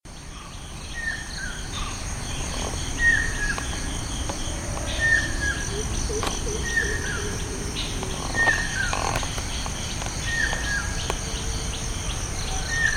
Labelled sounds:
Stork-billed Kingfisher (Pelargopsis capensis)
- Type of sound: call
- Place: Manipal, India
- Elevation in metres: 100
- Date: 2012-09-21 08:40